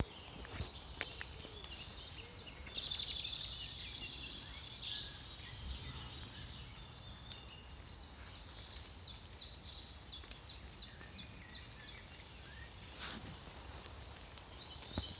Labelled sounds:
Common Blackbird (Turdus merula)
- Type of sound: alarm call, call, flight call
- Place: Baden-Württemberg (near Freiburg im Breisgau), Freiburg, Baden-Württemberg, Germany
- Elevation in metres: 240
- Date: 2017-06-04
- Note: This was an either flight call or alarm call; Background Species not identified